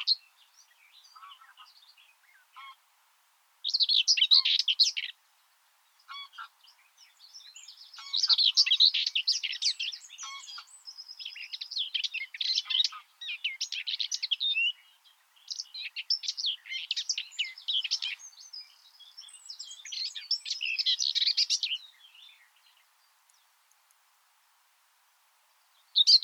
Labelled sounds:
Common Whitethroat (Curruca communis)
- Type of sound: song